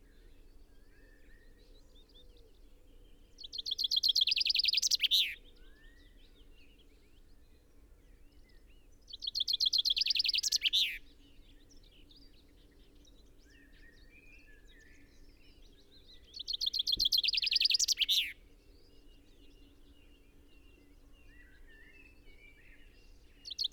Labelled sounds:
Common Chaffinch (Fringilla coelebs)
- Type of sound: song